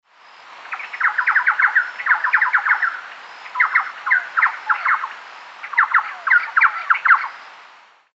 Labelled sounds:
Thrush-like Wren (Campylorhynchus turdinus)
- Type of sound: song
- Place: Fazenda das Araras, Ruta Transpantaneira, Pocone, Mato Grosso, Brazil
- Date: 1992-02-20